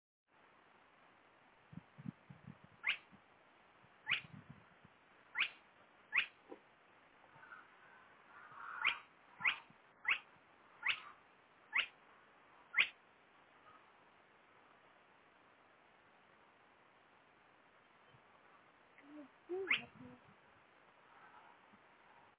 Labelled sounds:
Spotted Crake (Porzana porzana)
- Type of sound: call
- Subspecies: porzana
- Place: Hjälstaviken, Enköping, Sweden
- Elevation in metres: 0
- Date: 2022-06-03 06:27